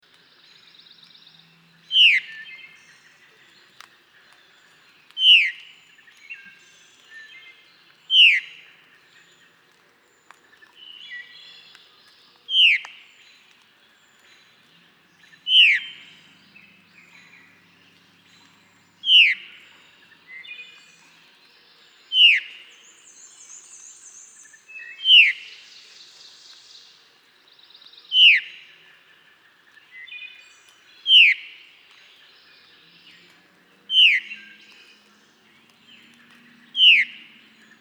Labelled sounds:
Veery (Catharus fuscescens)
- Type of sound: call
- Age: adult
- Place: Beaver Brook Great Meadow, Hollis, Hillsborough County, New Hampshire, United States
- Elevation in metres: 60
- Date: 2020-05-30 10:30